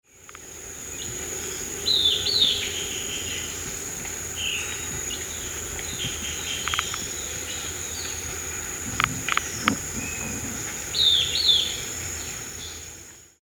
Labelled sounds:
Grey-breasted Flycatcher (Lathrotriccus griseipectus)
- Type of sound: song
- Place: Pichincha: S Puerto Quito, Ecuador
- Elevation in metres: 410
- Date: 1995-08-31 09:50